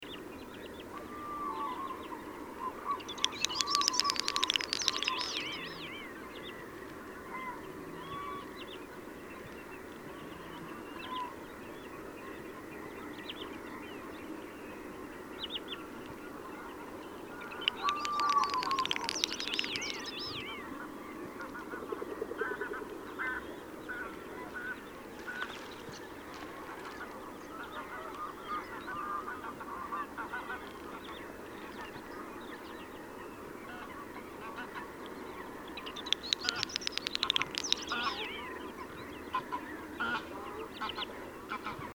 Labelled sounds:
Great Snipe (Gallinago media)
- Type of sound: song
- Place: Hjälstaviken, Enköping Municipality, Uppsala län, Sweden
- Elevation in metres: 0
- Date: 2022-05-09 22:50